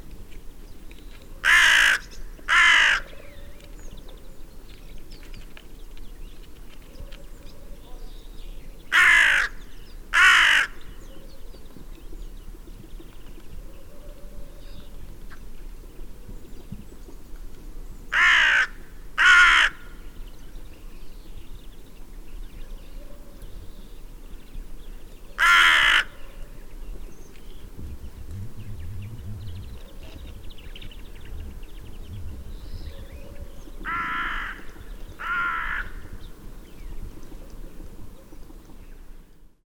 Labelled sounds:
Hooded Crow (Corvus cornix)
- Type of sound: Call